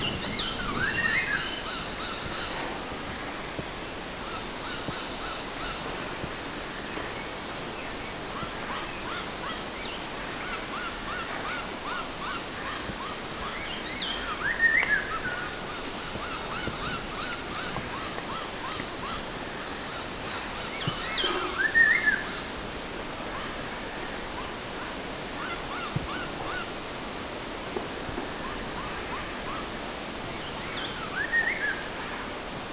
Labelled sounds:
African Hill Babbler (Sylvia abyssinica)
- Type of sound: song
- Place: Dibililo camp, Mafwemiro forest, Mpwapwa, Dodoma Region, Tanzania
- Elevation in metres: 1972
- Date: 2019-06-09 18:05